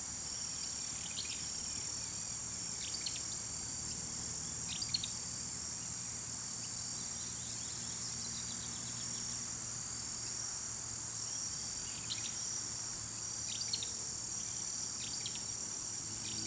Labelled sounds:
Tawny-crowned Pygmy Tyrant (Euscarthmus meloryphus)
- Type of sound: call
- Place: Lajeado, Lajeado, Rio Grande do Sul, Brazil
- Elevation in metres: 30
- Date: 2014-09-13 10:00